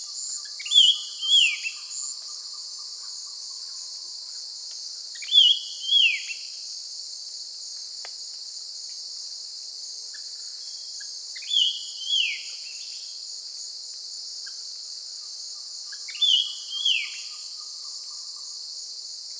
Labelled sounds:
Ringed Antpipit (Corythopis torquatus)
- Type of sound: song